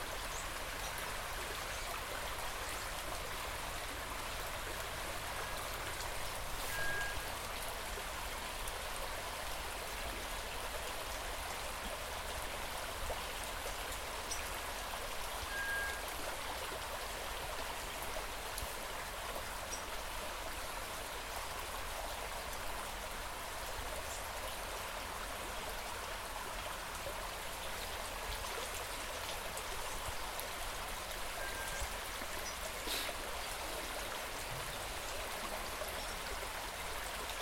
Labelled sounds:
Cinereous Tinamou (Crypturellus cinereus)
- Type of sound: song